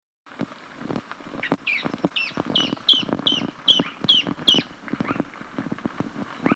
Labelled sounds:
Blackish Tapaculo (Scytalopus latrans)
- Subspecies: subcinereus
- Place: El Oro: 1.3 km NNW Ruinas de Yacuviña, El Oro, Ecuador
- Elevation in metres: 2300
- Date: 2021-04-25 09:30